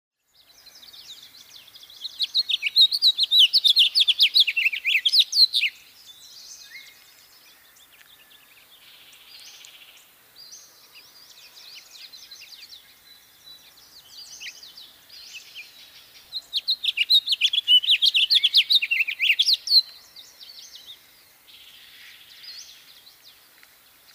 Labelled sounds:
House Finch (Haemorhous mexicanus)
- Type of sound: song
- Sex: male
- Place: Bird and Butterfly Garden, Tijuana River Valley Regional Park, San Diego Co, California, United States
- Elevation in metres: 10
- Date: 2019-06-16 08:47